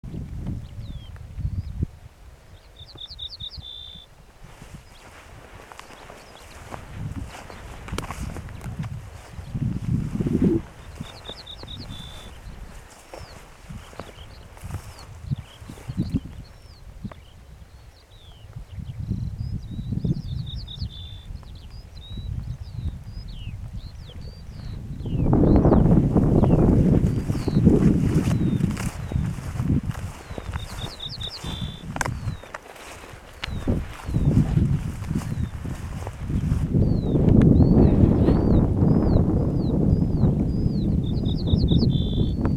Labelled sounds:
Ortolan Bunting (Emberiza hortulana)
- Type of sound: song
- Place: Sursky District, Ulyanovskaya oblast', Russian Federation
- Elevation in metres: 110
- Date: 2018-05-22 08:00